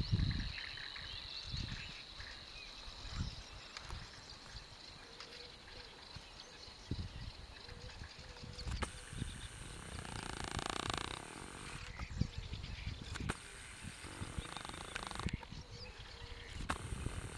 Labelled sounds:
Fieldfare (Turdus pilaris)
- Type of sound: song